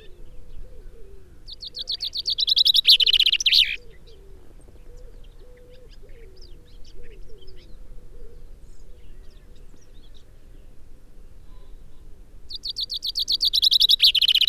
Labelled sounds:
Common Chaffinch (Fringilla coelebs)